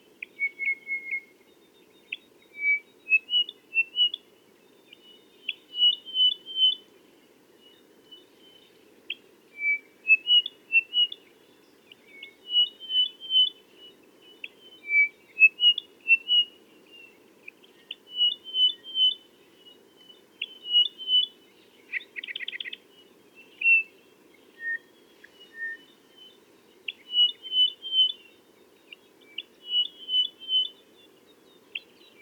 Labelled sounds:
Tawny-crowned Honeyeater (Gliciphila melanops)
- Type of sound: song